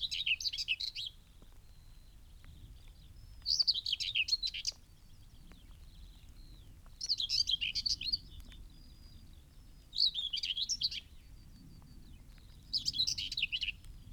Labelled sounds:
Common Whitethroat (Curruca communis)
- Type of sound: song